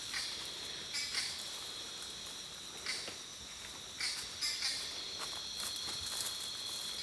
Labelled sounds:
Plumed Guineafowl (Guttera plumifera)
- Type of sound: call
- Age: adult
- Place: Bakoumba, Lekoko, Haut-Ogooue, Gabon
- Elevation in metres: 600
- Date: 2023-03-05 11:30